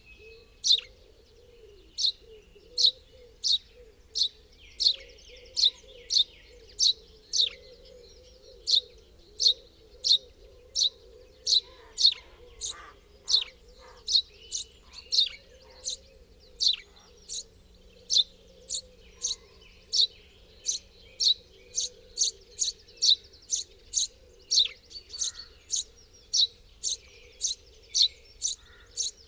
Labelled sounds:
Eurasian Tree Sparrow (Passer montanus)
- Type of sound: call